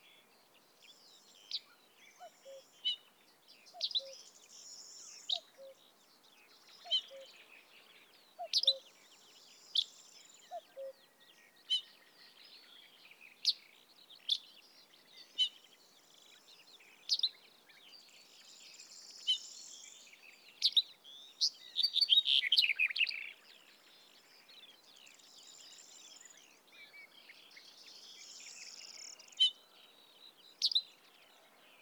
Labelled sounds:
Black-headed Bunting (Emberiza melanocephala)
- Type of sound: call, song
- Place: Bessaparski Hills, Pazardzhik, Bulgaria
- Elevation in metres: 360
- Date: 2022-05-06 09:53